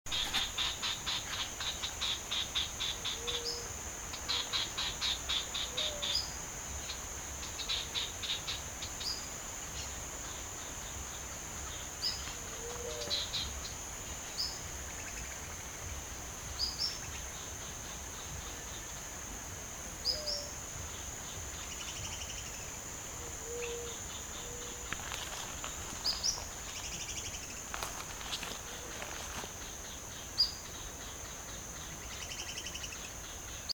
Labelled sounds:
Buff-breasted Wren (Cantorchilus leucotis)
- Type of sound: song
- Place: Colombia Coloso, Sucre, Montes de Maria, Colombia
- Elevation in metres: 300
- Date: 2011-08-08 08:00